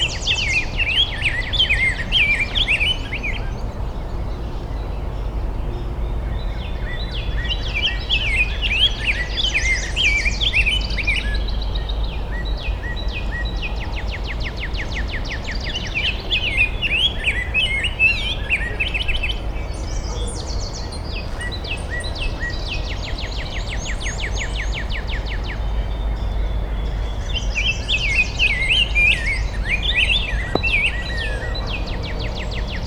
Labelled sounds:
Rose-breasted Grosbeak (Pheucticus ludovicianus)
- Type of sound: song